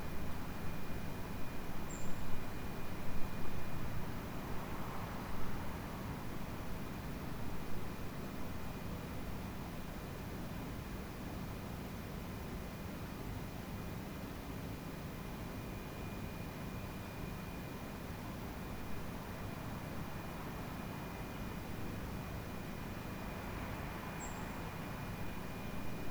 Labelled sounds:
European Robin (Erithacus rubecula)
- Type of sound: call